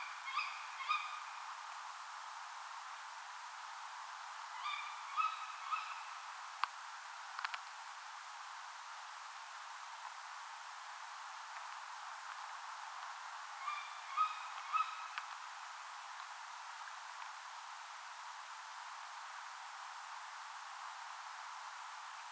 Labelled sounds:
Tawny Owl (Strix aluco)
- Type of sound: call